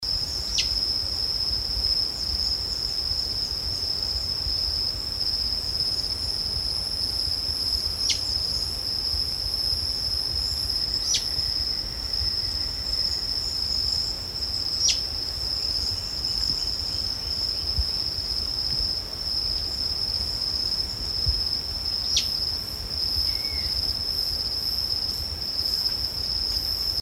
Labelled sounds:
Olivaceous Woodcreeper (Sittasomus griseicapillus)
- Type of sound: call
- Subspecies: griseicapillus
- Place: Jujuy: PN Calilegua: Aguas Negras, Argentina
- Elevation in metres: 630
- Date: 2017-03-03 08:45